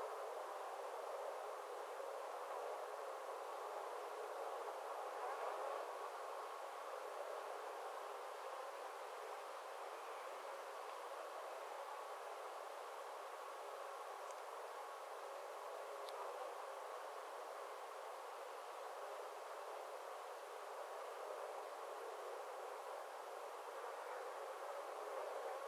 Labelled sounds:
Eurasian Jay (Garrulus glandarius)
- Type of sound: call